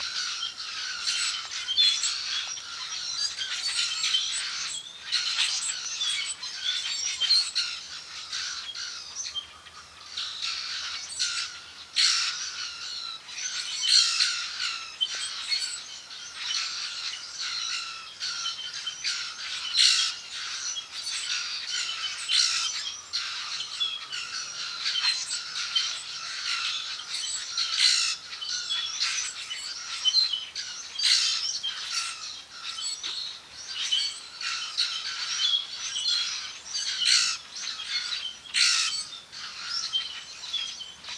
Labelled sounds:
Common Grackle (Quiscalus quiscula)
- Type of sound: call
- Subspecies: quiscula
- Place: Avon Park Air Force Range, Avon Park, Polk County, Florida, United States
- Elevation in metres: 20
- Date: 2017-01-28 14:30
- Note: Natural vocalizations of approx. 50 individuals Recorded using Nokia Lumia 635 with Audio Recorder HiFi app; edited with Audacity: high-pass filter and volume amplification Partly cloudy skies, 17°C